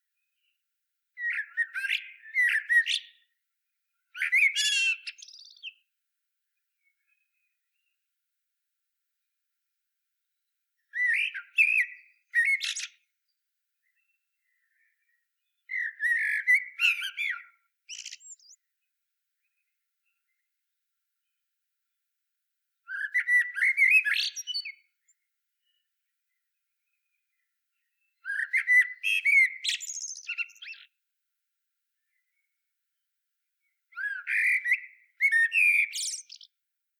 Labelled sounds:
Common Blackbird (Turdus merula)
- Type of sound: song